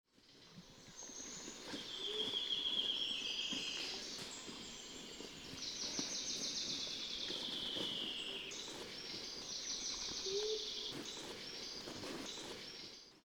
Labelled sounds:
Scaly Ground Roller (Geobiastes squamiger)
- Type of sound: song
- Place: Toamasina Province; Andasibe-Mantadia National Park, Mantadia, Madagascar
- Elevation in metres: 950
- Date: 2015-10-27 08:30